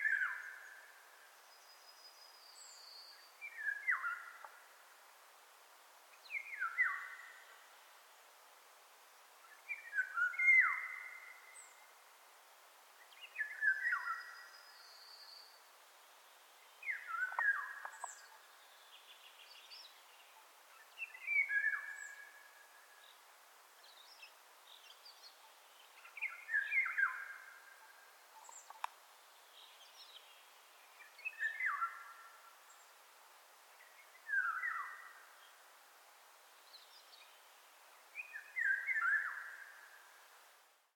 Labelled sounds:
Eurasian Golden Oriole (Oriolus oriolus)